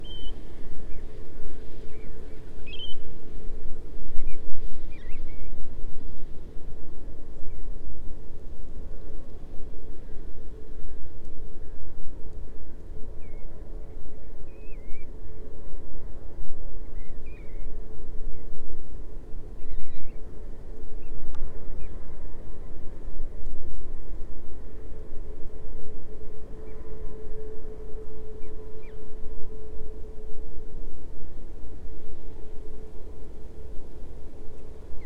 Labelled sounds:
European Golden Plover (Pluvialis apricaria)
- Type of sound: call, flight call
- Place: Ryedale District (near West Heslerton), North Yorkshire, England, United Kingdom
- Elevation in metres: 160
- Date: 2016-10-26 08:13